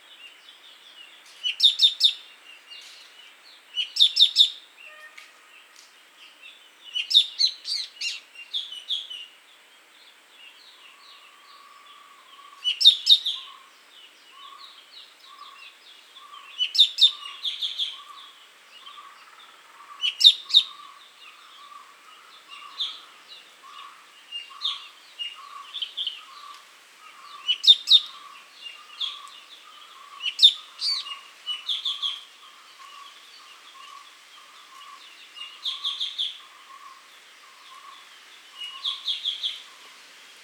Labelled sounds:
Square-tailed Bulbul (Hypsipetes ganeesa)
- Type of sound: call